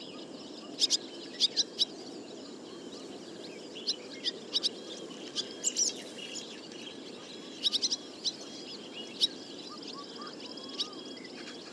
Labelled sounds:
Barn Swallow (Hirundo rustica)
- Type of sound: alarm call, call
- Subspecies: gutturalis
- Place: Hong Kong, Tai Sang Wai, Yuen Long District, New Territories, China
- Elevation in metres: 5
- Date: 2019-04-20 09:00
- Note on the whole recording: Calls of flock comprising mainly juvs. Alarm call also audible, a loud one near the end